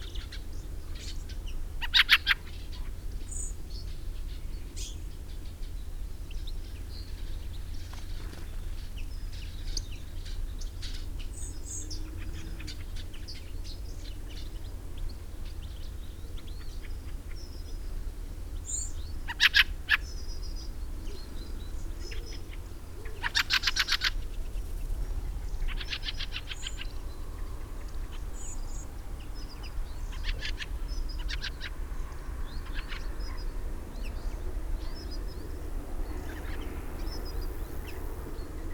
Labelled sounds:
Fieldfare (Turdus pilaris)